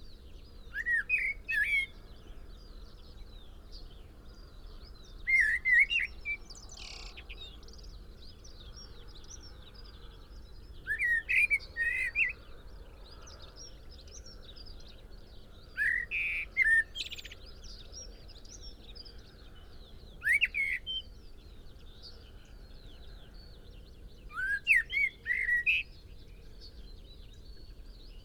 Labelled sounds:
Common Blackbird (Turdus merula)
- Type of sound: song